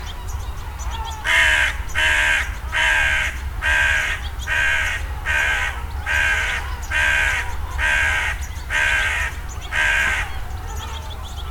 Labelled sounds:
Hooded Crow (Corvus cornix)
- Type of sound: song
- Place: İstanbul, Büyükada, Turkey
- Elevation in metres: 120
- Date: 2013-07-08 06:00